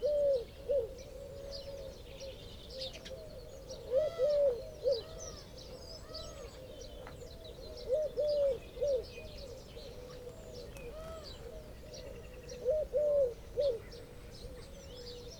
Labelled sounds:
Eurasian Collared Dove (Streptopelia decaocto)